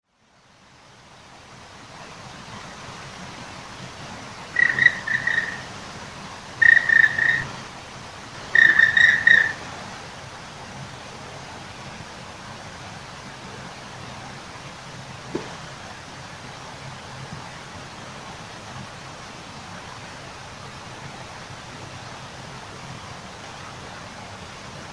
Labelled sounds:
Black Woodpecker (Dryocopus martius)
- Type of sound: call, flight call
- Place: Lippitte, Strelcha, Pazardzhik Province, Bulgaria
- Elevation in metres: 480
- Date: 2016-01-14 16:44
- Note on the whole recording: Full calling of a female Black Woodpecker